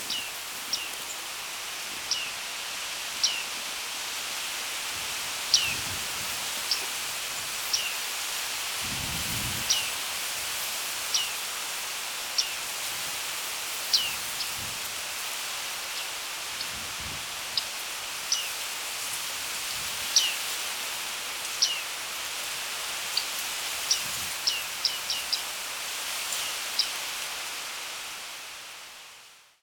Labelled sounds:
Bearded Reedling (Panurus biarmicus)
- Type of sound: call
- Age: adult, juvenile
- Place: Arrondissement de Quimper (near Tréogat), Finistère, Bretagne, France
- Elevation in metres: 0
- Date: 2022-07-16 10:30
- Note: Reed bed in marshes. Calls from a family group